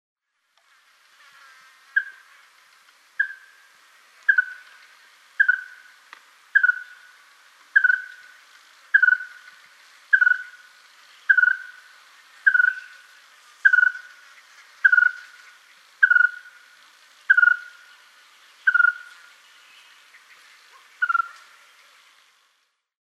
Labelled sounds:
Red-fronted Tinkerbird (Pogoniulus pusillus)
- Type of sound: song
- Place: Sof Omar, Ethiopia
- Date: 2015-12-11 9:30